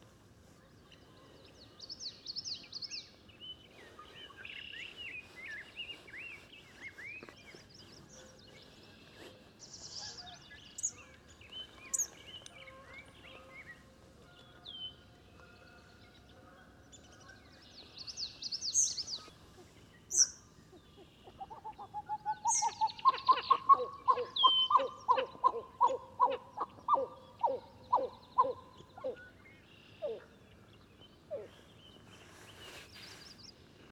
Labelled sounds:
Pied-billed Grebe (Podilymbus podiceps)